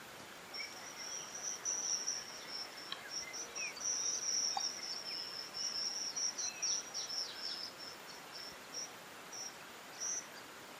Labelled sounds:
Neotropical Palm Swift (Tachornis squamata)
- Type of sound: flight call
- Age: adult
- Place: Santa Rita do Novo Destino, Goiás, Chácara Jayrson, Brazil
- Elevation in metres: 500
- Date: 2022-07-30 7:38